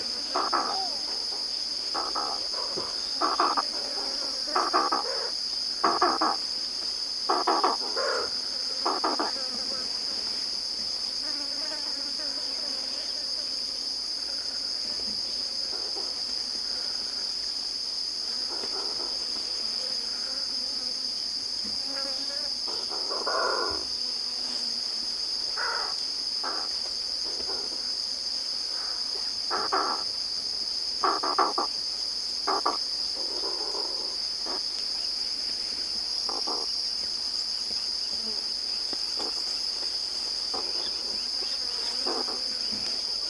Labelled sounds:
Rufous-bellied Heron (Ardeola rufiventris)
- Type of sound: call